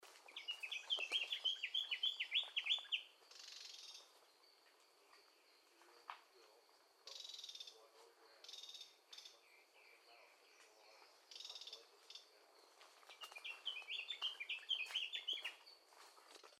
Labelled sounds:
Dark Newtonia (Newtonia amphichroa)
- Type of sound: call, song
- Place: Vohiparara trail, Ranomafana NP, Fianarantsoa Prov., Madagascar
- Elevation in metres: 1200
- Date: 2007-11-20 08:00